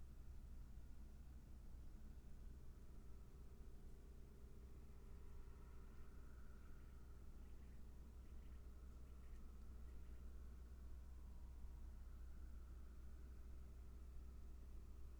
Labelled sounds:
Common Quail (Coturnix coturnix)
- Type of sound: nocturnal flight call
- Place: Diepenveen, Deventer, Overijssel, Netherlands
- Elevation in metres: 10
- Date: 2020-05-30